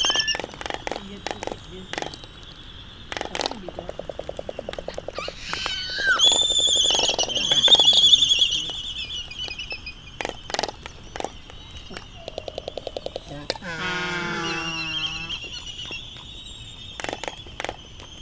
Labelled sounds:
Laysan Albatross (Phoebastria immutabilis)